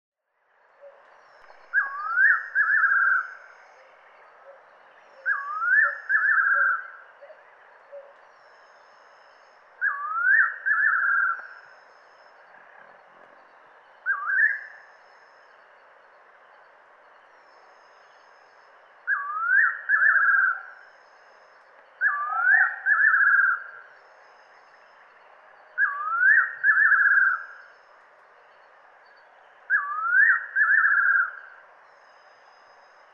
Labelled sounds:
Fiery-necked Nightjar (Caprimulgus pectoralis)
- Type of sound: song
- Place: Mad Man's crossing, Jimbe drainage, North-western province, Zambia
- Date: 2019-09-23 05:15